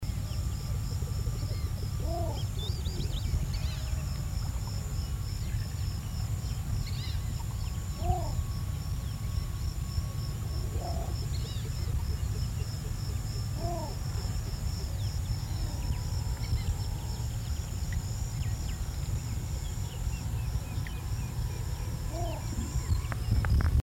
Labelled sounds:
Least Bittern (Ixobrychus exilis)
- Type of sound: song
- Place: Manabí: La Segua marsh (Chone lakes), Ecuador
- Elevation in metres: 18
- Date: 2015-03-25 06:50
- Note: Floating vegetation